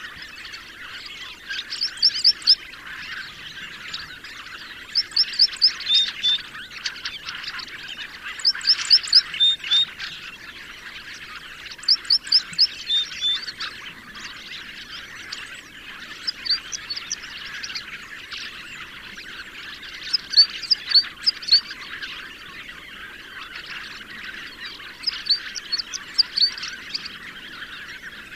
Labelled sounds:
Red Crossbill (Loxia curvirostra)
- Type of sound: song